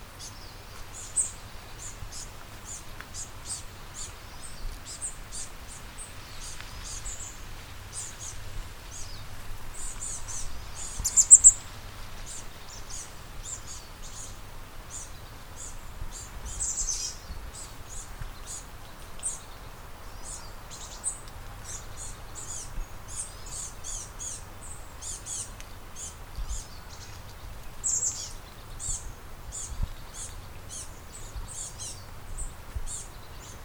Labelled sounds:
Chestnut-backed Chickadee (Poecile rufescens)
- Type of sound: call